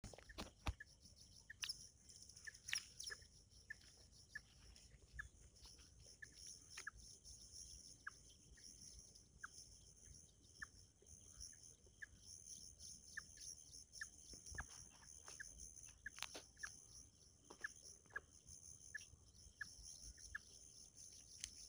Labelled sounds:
Ruddy-breasted Crake (Zapornia fusca)
- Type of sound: call
- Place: Adatt, Thrissur, Kerala, India
- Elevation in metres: 0
- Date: 2018-04-04 07:30
- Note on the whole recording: With Krishnakumar. Adat, Kole Wetlands, Thrissur